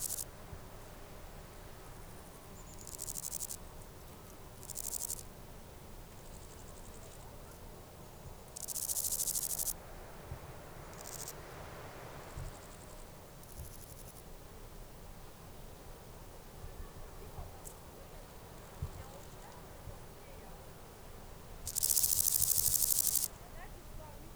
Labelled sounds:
Chorthippus binotatus
- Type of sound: calling song